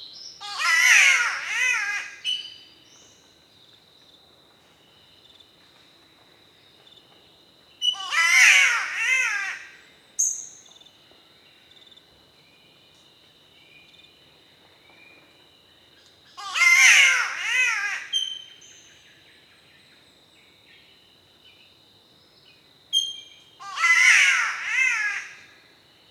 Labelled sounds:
Spotted Catbird (Ailuroedus maculosus)